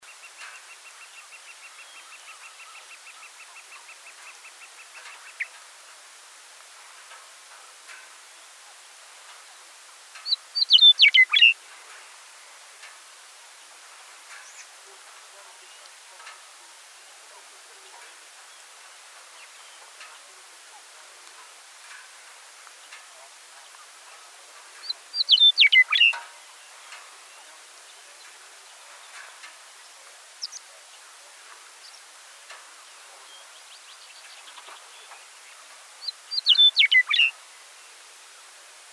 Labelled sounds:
Western Meadowlark (Sturnella neglecta)
- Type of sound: call, song
- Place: Hayden, CO, about 15 km N, United States
- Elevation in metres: 2200
- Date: 2009-04-19 08:00